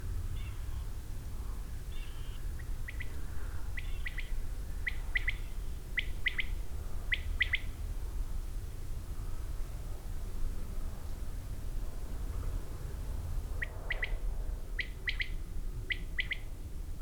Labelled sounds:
Common Quail (Coturnix coturnix)
- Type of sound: song
- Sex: male
- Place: Ryedale District (near Helperthorpe), North Yorkshire, England, United Kingdom
- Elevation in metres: 80
- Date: 2011-06-25 22:26